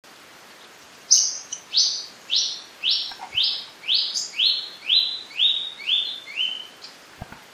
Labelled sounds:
Olivaceous Woodcreeper (Sittasomus griseicapillus)
- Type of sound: song
- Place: Trilha dos Tucanos, Tapirai, São Paulo, Brazil
- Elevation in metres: 750
- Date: 2018-09-09 14:54